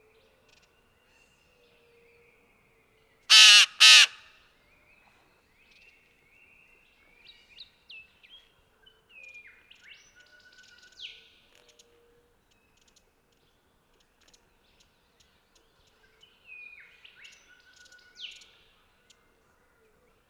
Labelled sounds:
Purplish-backed Jay (Cyanocorax beecheii)
- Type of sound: call